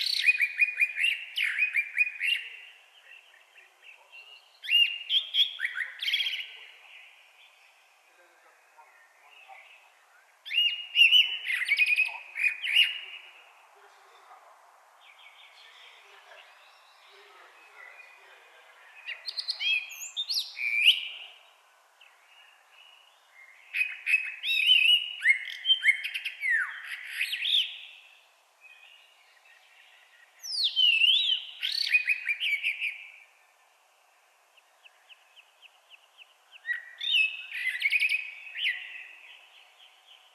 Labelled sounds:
Chinese Blackbird (Turdus mandarinus)